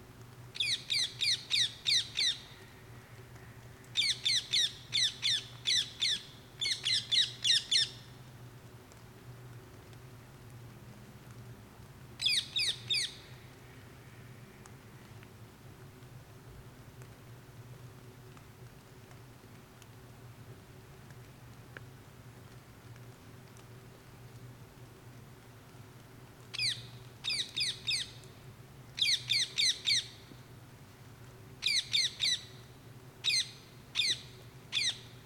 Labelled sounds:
Rose-ringed Parakeet (Psittacula krameri)